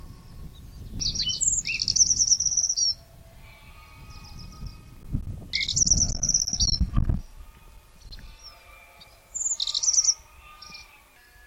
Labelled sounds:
Brown Accentor (Prunella fulvescens)
- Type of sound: song
- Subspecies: nanshanica
- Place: Haixi, Qinghai, China
- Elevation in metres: 3300
- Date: 2014-07-04 10:30